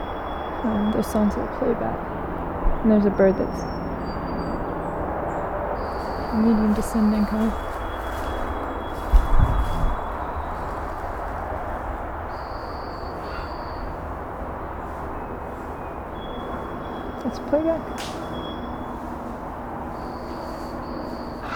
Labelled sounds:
White-throated Sparrow (Zonotrichia albicollis)
- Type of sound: song